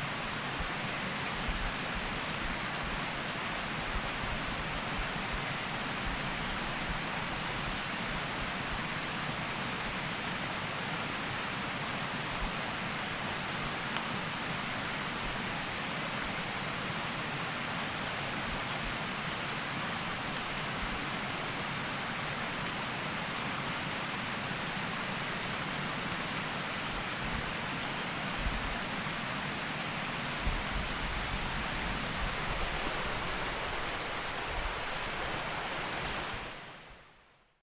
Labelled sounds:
Brown-capped Whitestart (Myioborus brunniceps)
- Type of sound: song